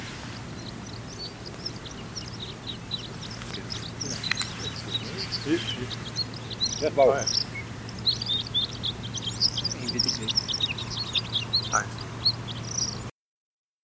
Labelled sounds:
Red Crossbill (Loxia curvirostra)
- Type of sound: flight call, song
- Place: Castricum, Castricum, Noord-Holland, Netherlands
- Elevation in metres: 10
- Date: 2019-09-14 10:00
- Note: singing and calling group of 15 migrating birds